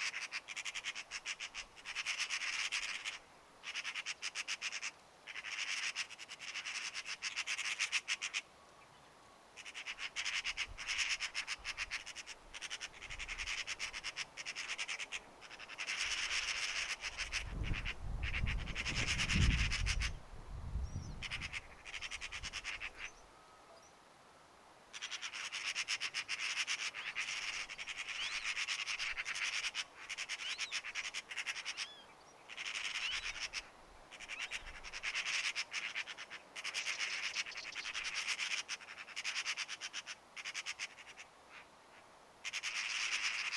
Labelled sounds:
Eurasian Magpie (Pica pica)
- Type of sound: call